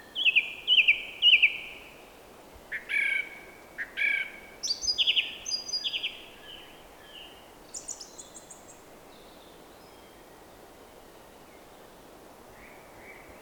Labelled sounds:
Song Thrush (Turdus philomelos)
- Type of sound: song